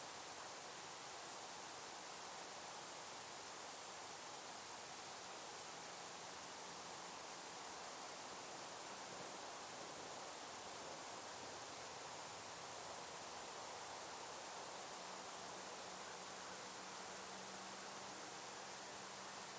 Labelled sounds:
Northern Pintail (Anas acuta)
- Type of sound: nocturnal flight call